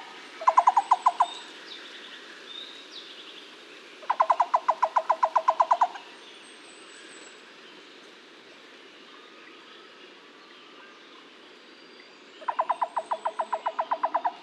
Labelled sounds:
Chinese Barbet (Psilopogon faber)
- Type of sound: song